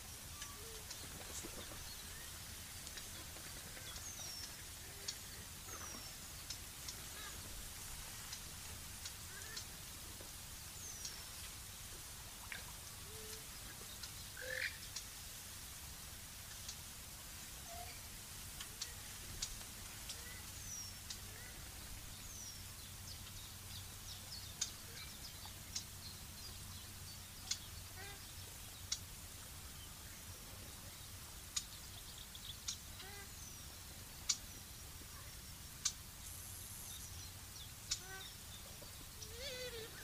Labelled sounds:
African Reed Warbler (Acrocephalus baeticatus)